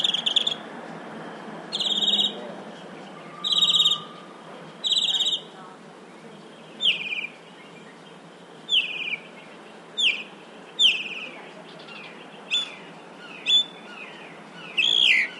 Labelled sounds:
Northern Mockingbird (Mimus polyglottos)
- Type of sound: song